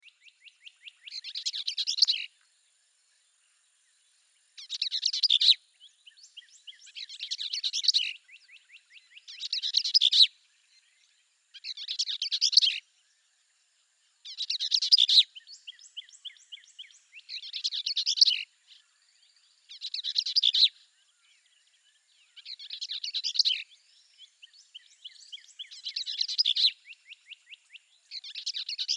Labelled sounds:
Bell's Vireo (Vireo bellii)
- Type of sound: song
- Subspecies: arizonae
- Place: Tesia, Rio Mayo, Sonora, Mexico
- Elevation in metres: 50
- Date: 2019-07-20 06:53
- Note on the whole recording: singing while moving through the canopy of a 5 m mesquite